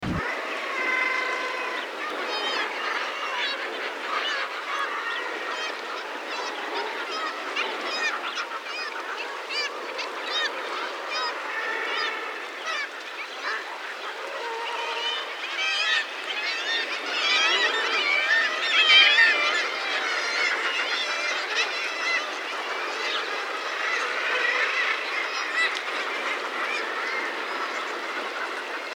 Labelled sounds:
Black-legged Kittiwake (Rissa tridactyla)
- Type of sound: call
- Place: Shetland, United Kingdom
- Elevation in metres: 20
- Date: 2010-07-06